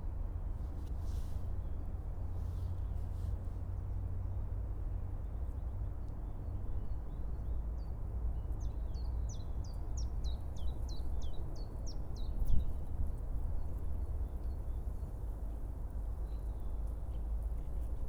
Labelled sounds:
Common Chiffchaff (Phylloscopus collybita)
- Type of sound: song